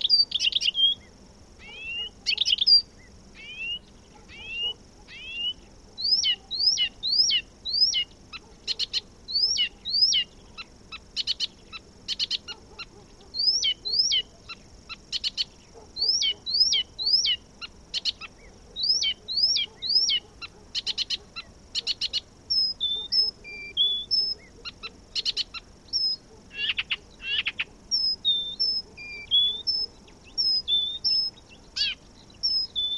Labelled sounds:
Blyth's Reed Warbler (Acrocephalus dumetorum)
- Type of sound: song